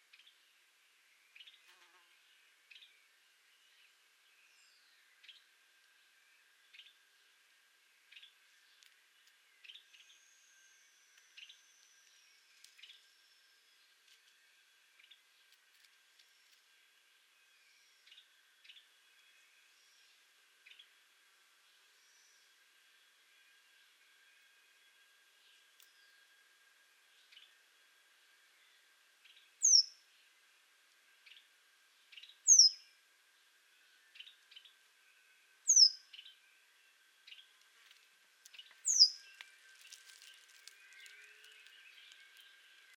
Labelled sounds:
Fan-tailed Warbler (Basileuterus lachrymosus)